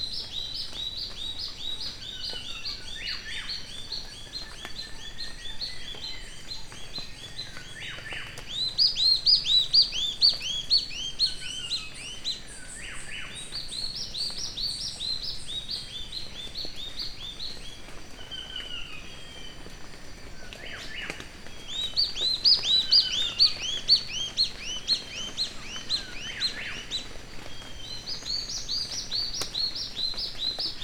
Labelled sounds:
Spot-backed Antbird (Hylophylax naevius)
- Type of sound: song